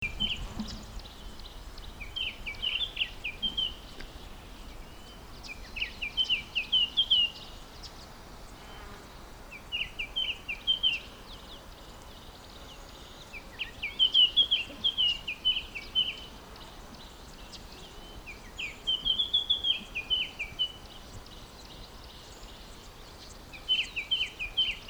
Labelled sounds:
White-browed Scrub Robin (Cercotrichas leucophrys)
- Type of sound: call
- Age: adult
- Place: Blouberg gravel rd, haenertsburg, Limpopo, South Africa
- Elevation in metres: 1400
- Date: 2021-02-25 13:00